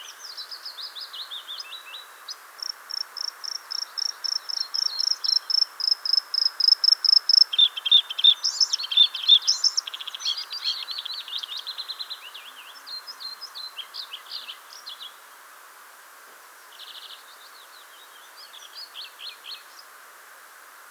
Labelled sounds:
Bluethroat (Luscinia svecica)
- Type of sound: song